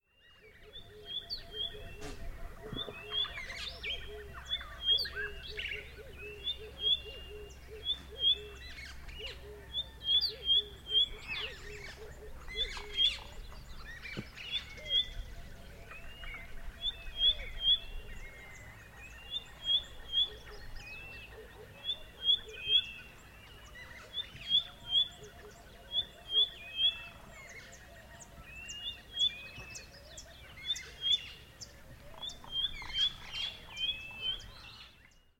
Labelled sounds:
Western Black-headed Batis (Batis erlangeri)
- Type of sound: song
- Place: Simbo Beach Resort, Lake Langano, Oromia, Ethiopia
- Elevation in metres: 1600
- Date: 2019-04-02 08:30
- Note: Thin piping calls from one bird of pair seen together, foraging in open acacia woodland